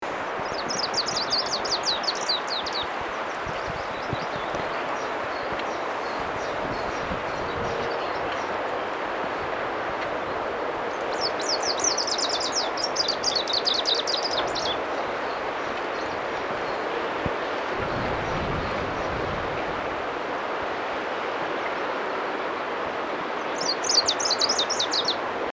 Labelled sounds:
Greenish Warbler (Phylloscopus trochiloides)
- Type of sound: song
- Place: Kurpark, Heligoland, Schleswig-Holstein, Germany
- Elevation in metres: 0
- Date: 2011-05-26 08:15
- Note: accepted by DSK